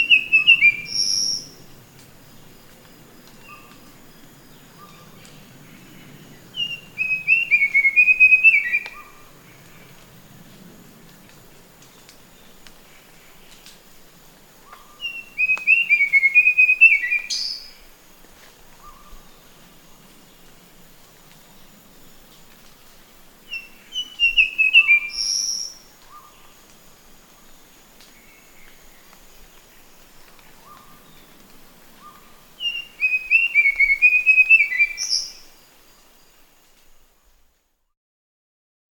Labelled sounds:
Pale Blue Flycatcher (Cyornis unicolor)
- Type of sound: song